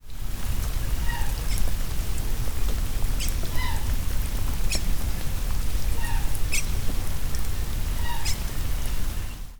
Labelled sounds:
Diuca Finch (Diuca diuca)
- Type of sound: call
- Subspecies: diuca
- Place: Limache, Marga Marga, Región de Valparaíso, Chile
- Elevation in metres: 40
- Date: 2019-07-21 11:00
- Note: grabando taguitas al lado de un estero, se escucho esta diuca